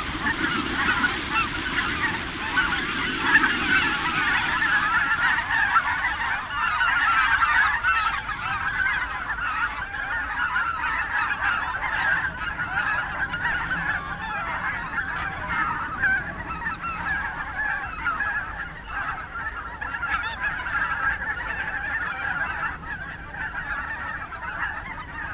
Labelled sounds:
Greater White-fronted Goose (Anser albifrons)
- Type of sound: call